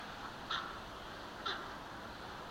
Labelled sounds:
Black-crowned Night Heron (Nycticorax nycticorax)
- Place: Arrondissement de Compiègne (near Candor), Oise, Hauts-de-France, France
- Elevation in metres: 70
- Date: 2022-08-13 03:05
- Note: Hello ! Any idea ? Nocmig : Zoom H5, omnidirectionnal microphones (stereo), high pass filter 1000 Hz Habitat : settlement, openfields, woodlands